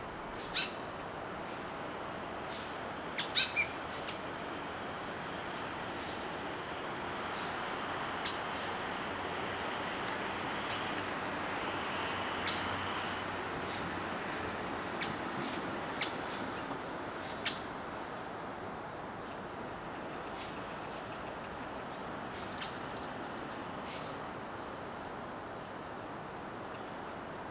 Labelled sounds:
Austral Blackbird (Curaeus curaeus)
- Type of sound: call